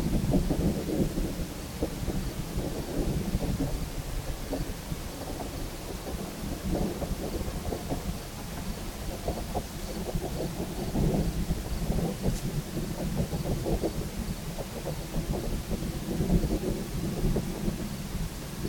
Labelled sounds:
Common Quail (Coturnix coturnix)